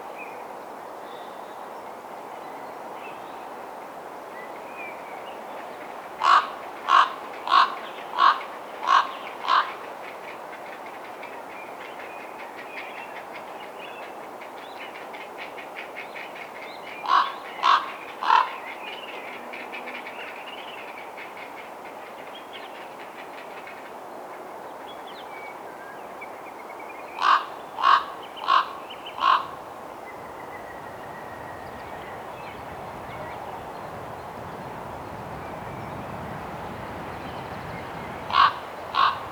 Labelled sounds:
Northern Raven (Corvus corax)
- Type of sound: call